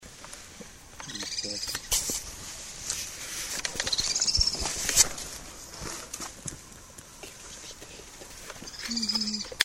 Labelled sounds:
Gold-ringed Tanager (Bangsia aureocincta)
- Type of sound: song
- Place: Area natural el sutu Mistrato, Risaralda, Colombia
- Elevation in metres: 1800
- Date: 2014-01-11 07:00